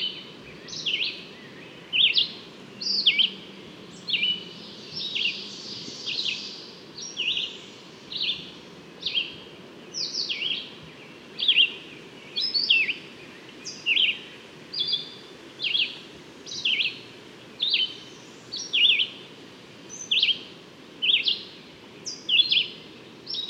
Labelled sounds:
Red-eyed Vireo (Vireo olivaceus)